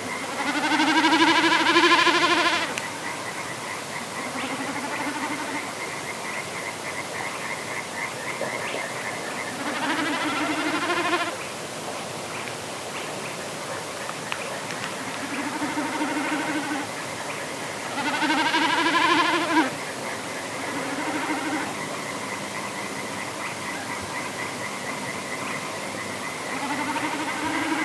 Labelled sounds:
Common Snipe (Gallinago gallinago)
- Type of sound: drumming